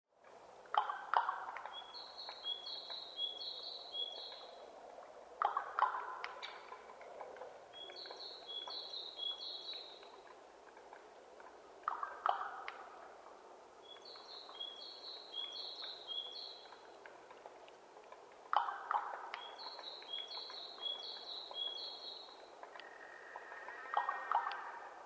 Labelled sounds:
Northern Raven (Corvus corax)
- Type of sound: call
- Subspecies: corax
- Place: Leoncin, Poland
- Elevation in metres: 70
- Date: 2020-03-05 10:00